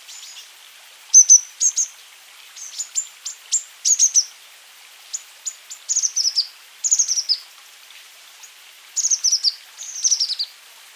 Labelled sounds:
Azure Tit (Cyanistes cyanus)
- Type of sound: call